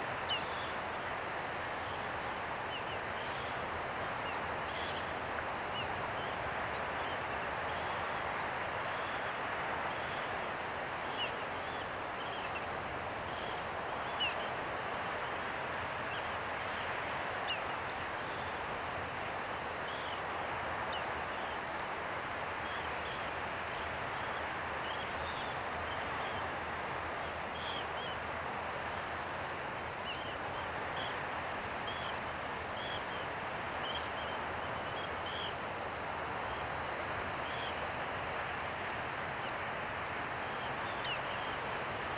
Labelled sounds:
Ruddy Turnstone (Arenaria interpres)